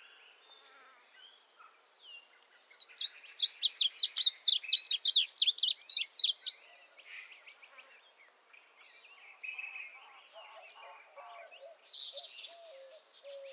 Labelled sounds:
Varied Bunting (Passerina versicolor)
- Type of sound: song